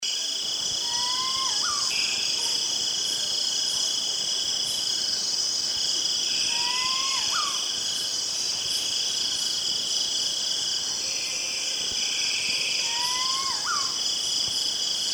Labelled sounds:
Gould's Frogmouth (Batrachostomus stellatus)
- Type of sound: song
- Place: Jelebu District (near Simpang Pertang), Negeri Sembilan, Malaysia
- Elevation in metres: 130
- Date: 1984-08-04 22:45
- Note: Behind Research Station